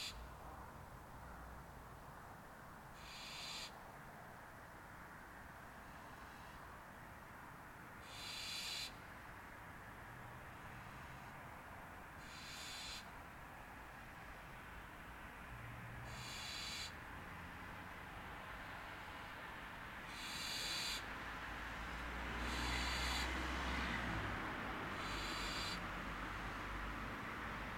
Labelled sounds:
Western Barn Owl (Tyto alba)